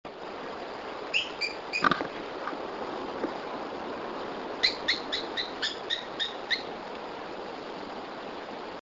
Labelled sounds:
Black Manakin (Xenopipo atronitens)
- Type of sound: call
- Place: Upper Juruena river (right margin), state of Mato Grosso, Brazil
- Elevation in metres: 300
- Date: 2006-09-15